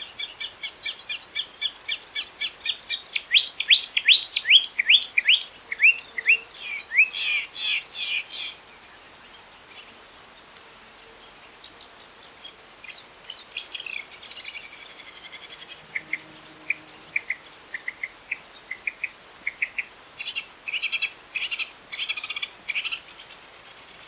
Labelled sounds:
Marsh Warbler (Acrocephalus palustris)
- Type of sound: song